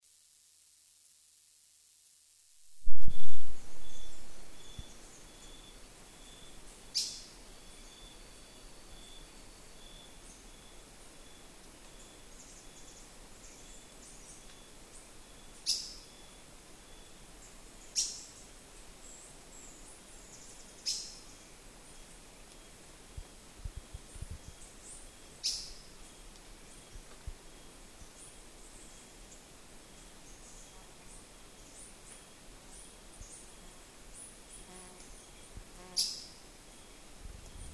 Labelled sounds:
Uniform Treehunter (Thripadectes ignobilis)
- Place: NP Tatama, Pueblo Rico. Risaralda department., Colombia
- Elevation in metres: 1600
- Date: 2010-04-13 9:20